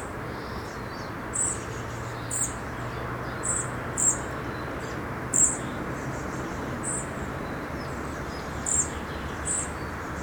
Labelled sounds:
Spotted Flycatcher (Muscicapa striata)
- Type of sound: begging call